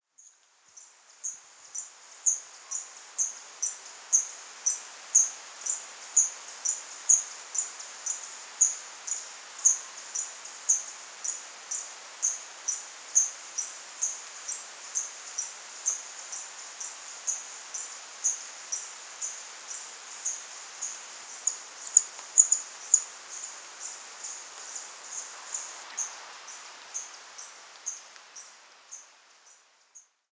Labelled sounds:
Lesser Violetear (Colibri cyanotus)
- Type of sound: song
- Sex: male
- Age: adult
- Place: Cielito Sur, Cerro Punta, Panama
- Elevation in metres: 1700
- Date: 2023-12-06 14:49